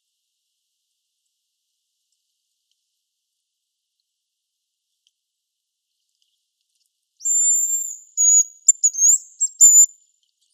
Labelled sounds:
Hazel Grouse (Tetrastes bonasia)
- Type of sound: song